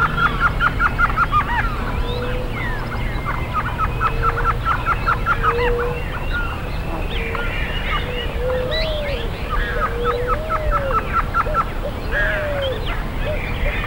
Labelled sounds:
Black-crested Antshrike (Sakesphorus canadensis)
- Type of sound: song